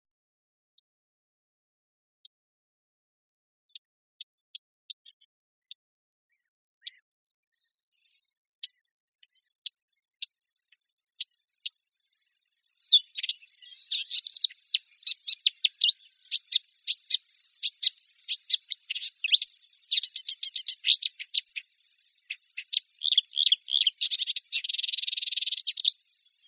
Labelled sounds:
Marsh Warbler (Acrocephalus palustris)
- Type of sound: song
- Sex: male
- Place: Wichelen, East Flanders, Flemish Region, Belgium
- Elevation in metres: 0
- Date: 2006-06-25 16:00
- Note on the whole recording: Locatie: Kalkense Meersen, Langendonk, konijnenweg